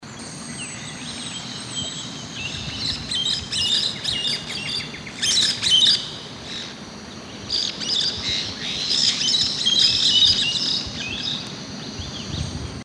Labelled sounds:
Black-headed Parrot (Pionites melanocephalus)
- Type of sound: flight call
- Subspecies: pallidus
- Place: Orellana: 'Maxus' road km 37 (27 km SSE Pompeya), Ecuador
- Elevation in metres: 250
- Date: 1994-07-05